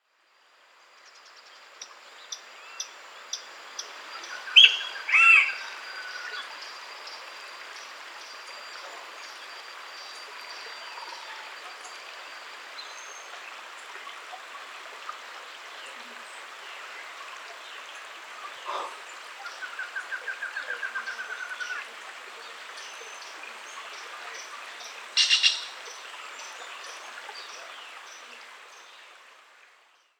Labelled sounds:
Squirrel Cuckoo (Piaya cayana)
- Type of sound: song
- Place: Bosque El Algarrobo, Vereda San Pedro, Tamara, Casanare, Colombia
- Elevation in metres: 560
- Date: 2015-03-23 08:20